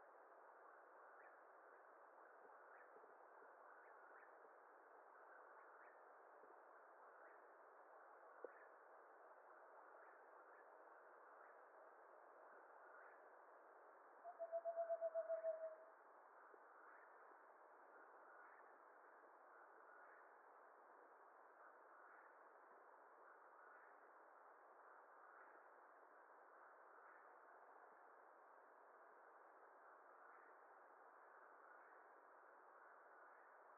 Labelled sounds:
Whiskered Screech Owl (Megascops trichopsis)
- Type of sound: song